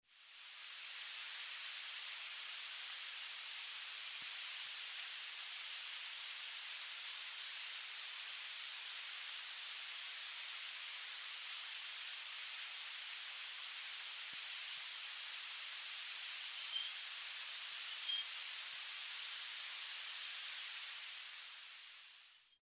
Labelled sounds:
Green-and-black Fruiteater (Pipreola riefferii)
- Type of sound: call
- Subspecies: confusa
- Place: Napo: upper Cordillera de los Huacamayos, Ecuador
- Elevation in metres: 2200